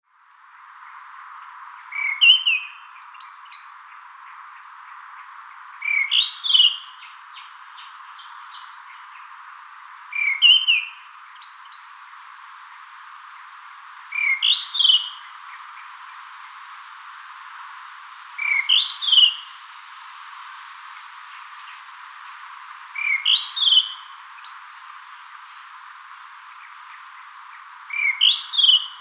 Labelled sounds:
Abyssinian Ground Thrush (Geokichla piaggiae)
- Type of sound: song
- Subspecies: kilimensis
- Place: Kijabe (forest remnant), Kenya
- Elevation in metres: 2600
- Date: 2014-11-09 16:00
- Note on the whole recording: Responded aggressively to playback of song from the west side of the Rift Valley (XC72876)